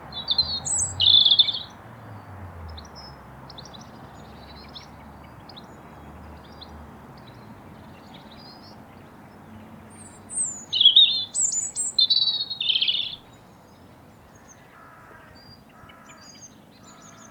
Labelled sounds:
European Robin (Erithacus rubecula)
- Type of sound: song